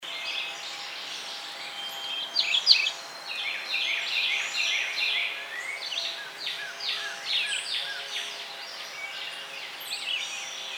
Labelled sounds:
Mourning Warbler (Geothlypis philadelphia)
- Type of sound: song
- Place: W Lancaster, Lancaster Co., Pennsylvania, United States
- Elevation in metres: 90
- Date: 2014-05-22 10:30